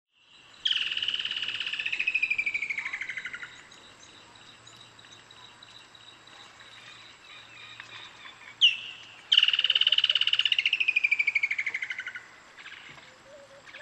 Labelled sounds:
Woodland Kingfisher (Halcyon senegalensis)